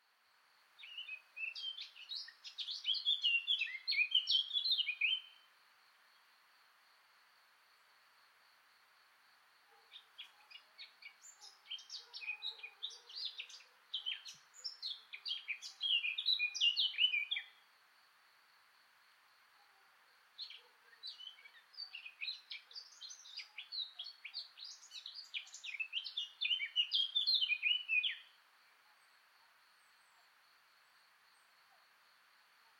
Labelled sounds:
Eurasian Blackcap (Sylvia atricapilla)
- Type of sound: song
- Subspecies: atricapilla
- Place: Pitegny, Gex, Ain, France
- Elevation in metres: 550
- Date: 2016-06-28 16:30